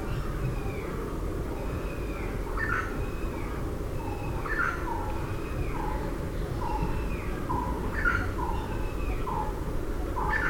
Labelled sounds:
Grey Treepie (Dendrocitta formosae)
- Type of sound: call